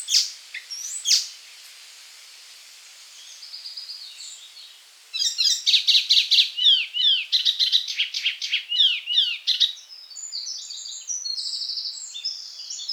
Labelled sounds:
Icterine Warbler (Hippolais icterina)